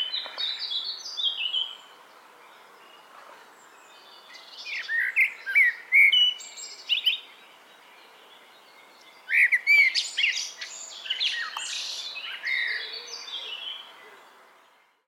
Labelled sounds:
Common Blackbird (Turdus merula)
- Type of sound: song